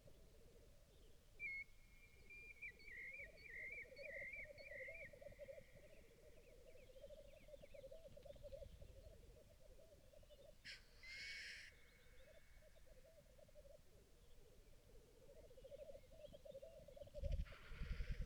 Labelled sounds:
Black Grouse (Lyrurus tetrix)